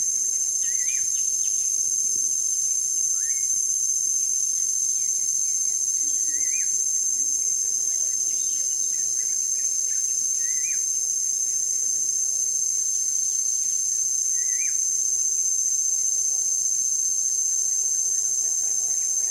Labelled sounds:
Red-throated Alethe (Chamaetylas poliophrys)
- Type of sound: song
- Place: Bwindi impenetrable Park, Bufumbira (near Kisoro), Kisoro, Western Region, Uganda
- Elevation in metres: 2100
- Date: 2018-02-04 14:00